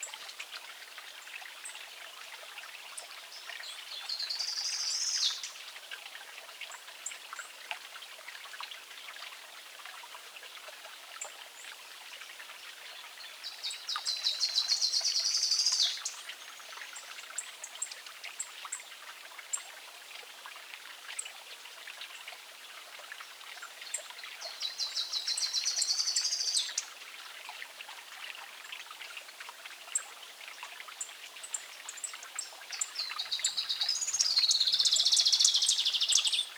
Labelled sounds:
Black-crested Warbler (Myiothlypis nigrocristata)